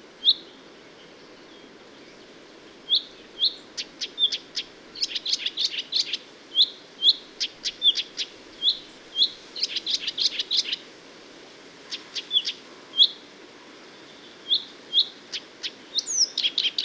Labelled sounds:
Blyth's Reed Warbler (Acrocephalus dumetorum)
- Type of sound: song